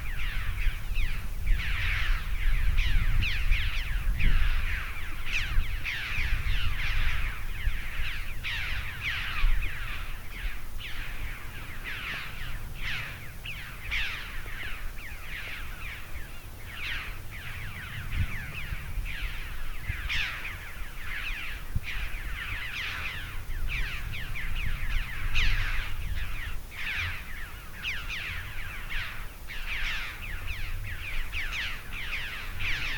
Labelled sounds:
Red-billed Chough (Pyrrhocorax pyrrhocorax)